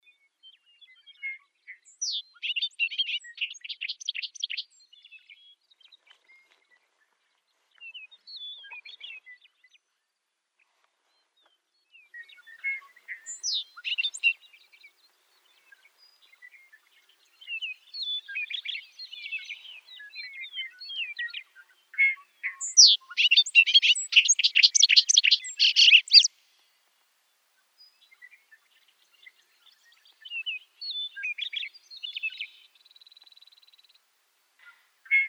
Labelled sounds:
Bobolink (Dolichonyx oryzivorus)
- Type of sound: song
- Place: Grasslands National Park of Canada (near Val Marie), Division No. 4, Saskatchewan, Canada
- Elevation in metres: 800
- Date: 2014-06-06 20:17